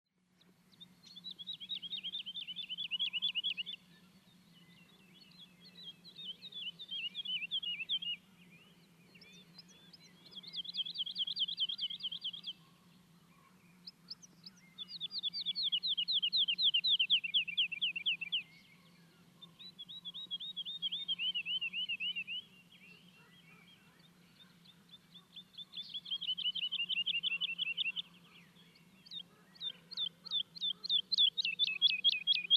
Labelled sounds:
Woodlark (Lullula arborea)
- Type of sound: song
- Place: Kopna Góra, Podlaskie Voivodeship, Poland
- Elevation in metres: 150
- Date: 2021-03-27 06:00
- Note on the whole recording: habitat: coniferous forest with many clearcuttings